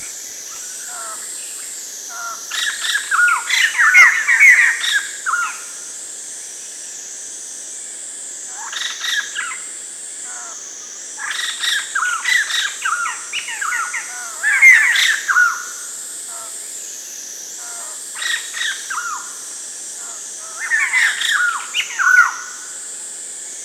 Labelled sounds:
White-crested Laughingthrush (Garrulax leucolophus)
- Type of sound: call, song
- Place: Dong Nai, Tân Phú, Đồng Nai, Vietnam
- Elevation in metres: 130
- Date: 2018-03-25 10:00
- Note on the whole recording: 4 birds a few m up in small trees, in primary forest north of Park HQ